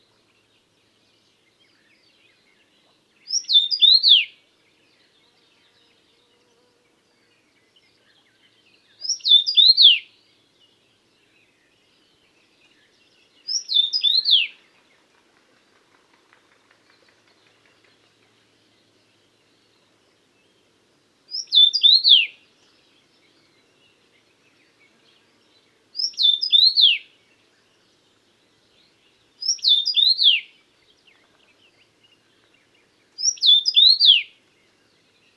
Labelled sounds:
Common Rosefinch (Carpodacus erythrinus)
- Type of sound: song